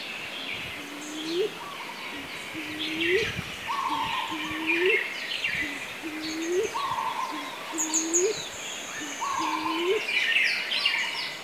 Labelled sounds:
Malagasy Turtle Dove (Nesoenas picturatus)
- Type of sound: song